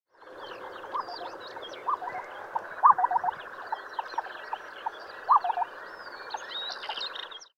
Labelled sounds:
Swamp Nightjar (Caprimulgus natalensis)
- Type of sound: call
- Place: Kalwelwa area, Mwinilunga, North-Western province, Zambia
- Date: 2019-09-21 05:45